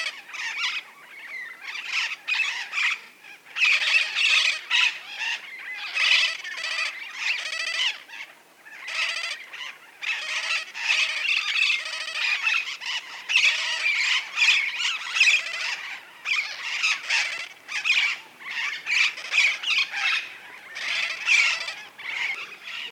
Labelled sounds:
Slender-billed Parakeet (Enicognathus leptorhynchus)